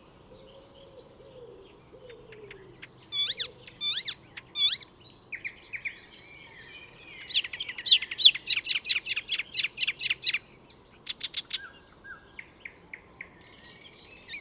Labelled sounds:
Icterine Warbler (Hippolais icterina)
- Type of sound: song